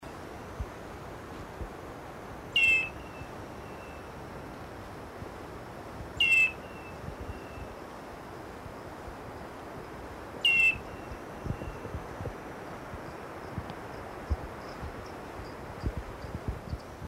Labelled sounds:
Tawny Antpitta (Grallaria quitensis)
- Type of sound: song
- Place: Parque Natural Cocuy, Colombia
- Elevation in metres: 4800
- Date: 2008-01-09 07:00